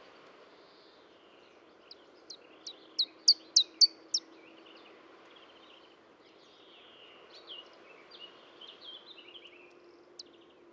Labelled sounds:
Iberian Chiffchaff (Phylloscopus ibericus)
- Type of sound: song